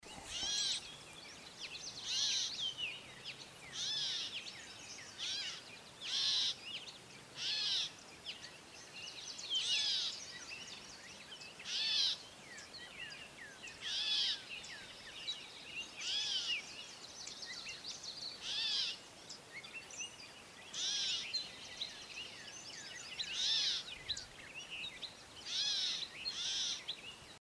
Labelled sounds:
Grey Catbird (Dumetella carolinensis)
- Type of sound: call
- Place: Cranberry Lake Park, Oakland County, Michigan, United States
- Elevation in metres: 300
- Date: 2016-05-26 09:00